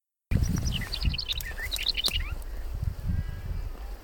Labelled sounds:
Cobb's Wren (Troglodytes cobbi)
- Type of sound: song
- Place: Grand Jason Island, United Kingdom
- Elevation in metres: 40
- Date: 2024-03-19 08:00